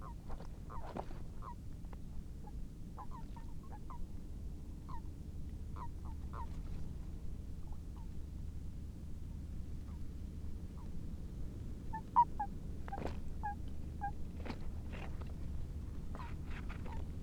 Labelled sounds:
Common Toad (Bufo bufo)
- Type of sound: advertisement call